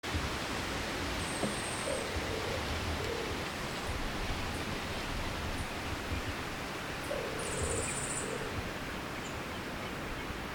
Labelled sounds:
Yellow-faced Grassquit (Tiaris olivaceus)
- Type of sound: song
- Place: Puerto Plata, Dominican Republic
- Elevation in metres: 60
- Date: 2015-01-24 14:00